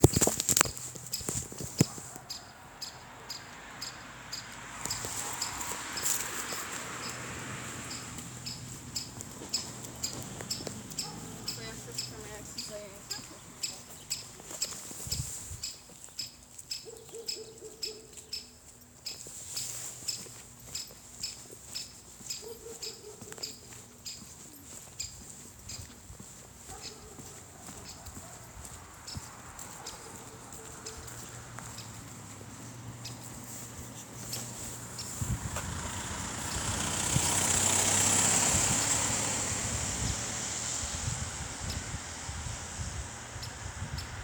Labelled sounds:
Great Spotted Woodpecker (Dendrocopos major)
- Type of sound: call
- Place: Gmina Kęty (near Kęty), Powiat oświęcimski, Małopolskie, Poland
- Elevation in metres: 280
- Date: 2023-11-10 13:56